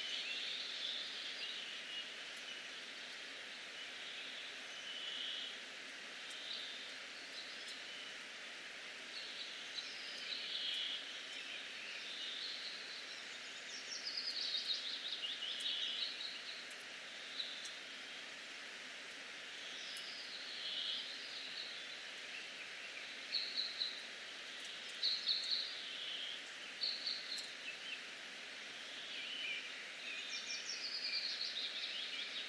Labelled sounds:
Red Crossbill (Loxia curvirostra)